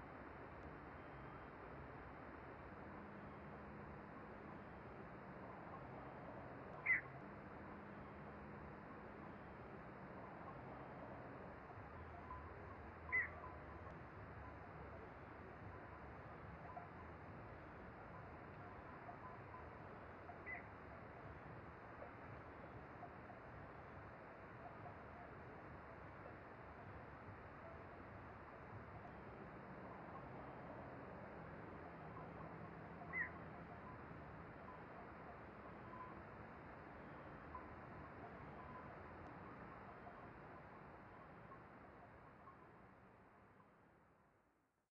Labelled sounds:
Little Bittern (Ixobrychus minutus)
- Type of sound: flight call